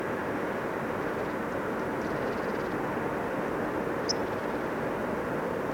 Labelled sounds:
Corn Bunting (Emberiza calandra)
- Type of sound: nocturnal flight call
- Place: Plaça Vila VNG - Catalunya, Spain
- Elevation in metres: 20
- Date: 2022-04-14 04:18